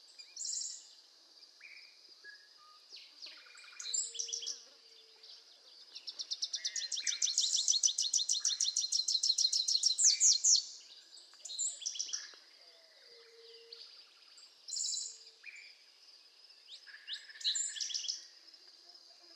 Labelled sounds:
Rufous-capped Warbler (Basileuterus rufifrons)
- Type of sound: song